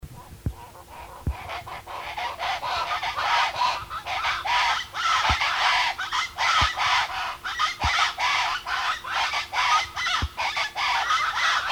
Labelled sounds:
Rufous-headed Chachalaca (Ortalis erythroptera)
- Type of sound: song
- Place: El Oro: between Zaruma and Loja, 919 m, Ecuador
- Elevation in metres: 919
- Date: 2010-08-05 09:08
- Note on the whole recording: Group. Humid forest